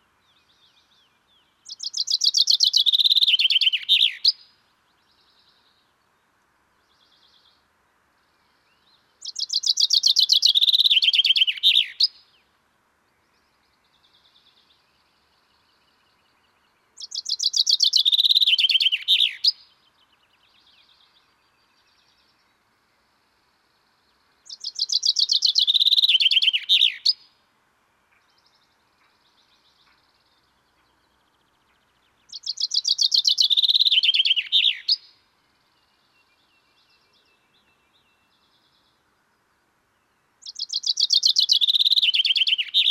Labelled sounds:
Common Chaffinch (Fringilla coelebs)
- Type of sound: song